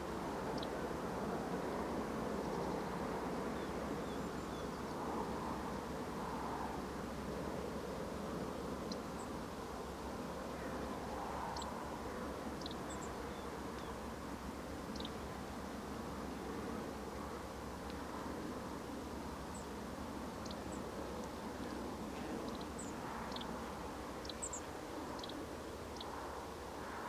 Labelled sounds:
Yellowhammer (Emberiza citrinella)